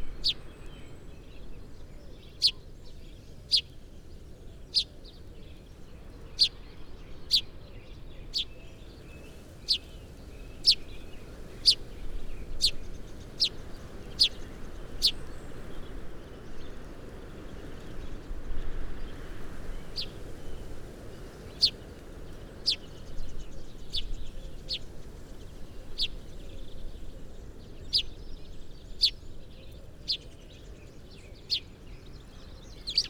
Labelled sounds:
Eurasian Tree Sparrow (Passer montanus)
- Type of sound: call